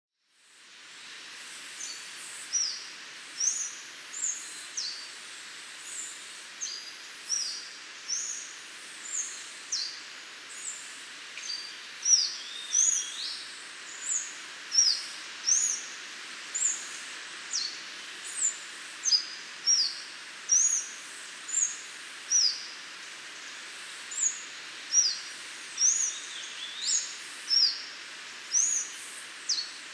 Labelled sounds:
White-naped Brushfinch (Atlapetes albinucha)
- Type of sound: song
- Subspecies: brunnescens
- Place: Finca Lerida, Panama
- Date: 2015-03-04 06:00